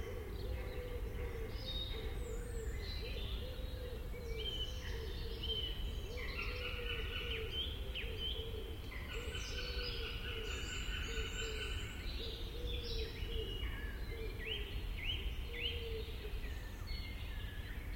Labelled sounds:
Northern Goshawk (Accipiter gentilis)
- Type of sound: call